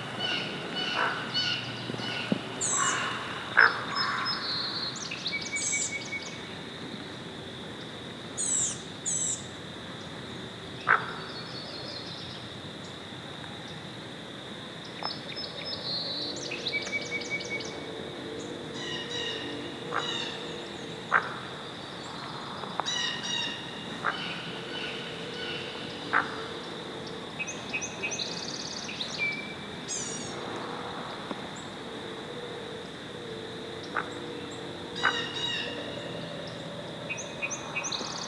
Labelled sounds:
Hooded Merganser (Lophodytes cucullatus)
- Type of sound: call
- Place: Lake Mariah State Park, Wright County, Minnesota, United States
- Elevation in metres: 300
- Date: 2019-05-12 06:22
- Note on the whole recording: Female merganser calling while flying overhead, then landing in a small lake and calling sporadically